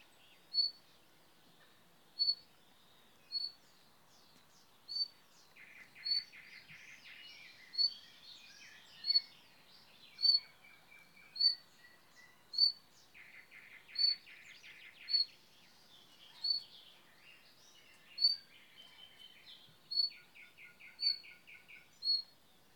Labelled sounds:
Thrush Nightingale (Luscinia luscinia)
- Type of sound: call
- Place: Asköviken, Västerås, Sweden
- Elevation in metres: 10
- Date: 2015-06-13 05:17